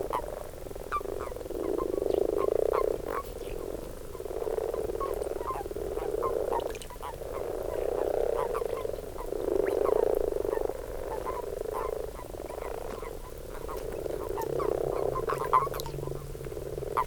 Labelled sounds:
Common Frog (Rana temporaria)
- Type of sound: advertisement call